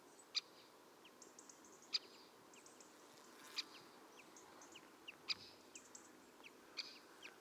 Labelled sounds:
Great Spotted Woodpecker (Dendrocopos major)
- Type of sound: flight call
- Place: Carneville, Manche, Normandie, France
- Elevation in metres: 80
- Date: 2020-11-04 09:30